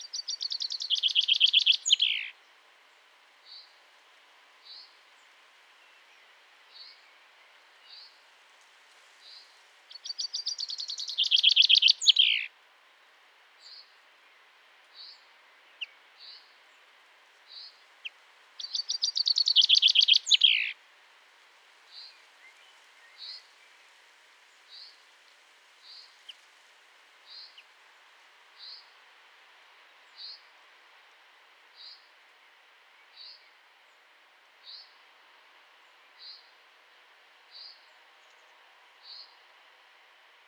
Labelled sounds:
Common Chaffinch (Fringilla coelebs)
- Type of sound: song